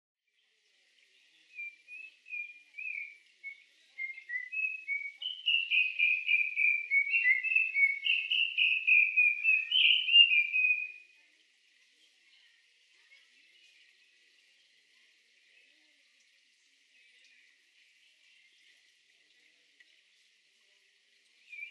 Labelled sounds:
Indian Blackbird (Turdus simillimus)
- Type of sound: song
- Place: Eravikulam NP, Idukki County, Kerala, India
- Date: 2017-04-15 9:30